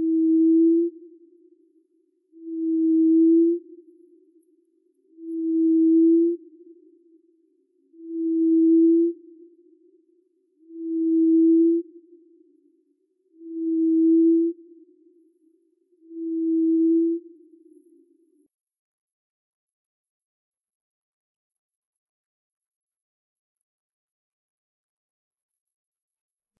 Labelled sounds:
Common Buttonquail (Turnix sylvaticus)
- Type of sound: song